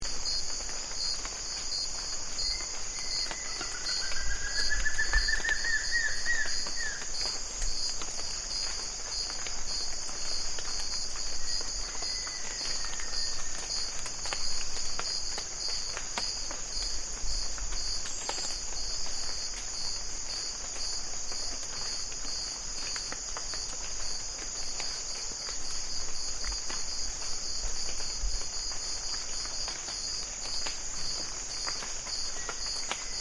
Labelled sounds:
Greyish Mourner (Rhytipterna simplex)
- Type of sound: song
- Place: Manu Learning Center, Madre de Dios, Peru
- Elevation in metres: 500
- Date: 2011-07-13 07:45
- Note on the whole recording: Natural vocalizations - two different types. Habitat is advanced secondary forest